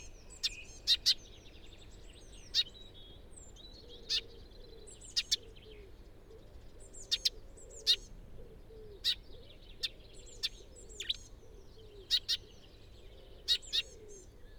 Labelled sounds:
Eurasian Tree Sparrow (Passer montanus)
- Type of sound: song
- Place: Ryedale District (near Helperthorpe), North Yorkshire, England, United Kingdom
- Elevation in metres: 80
- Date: 2016-04-24 06:07